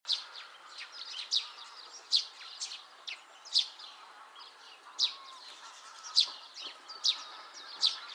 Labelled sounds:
House Sparrow (Passer domesticus)
- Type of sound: call
- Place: Gedser, Danmarksgade, Denmark
- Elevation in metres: 8
- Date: 2017-04-26 06:22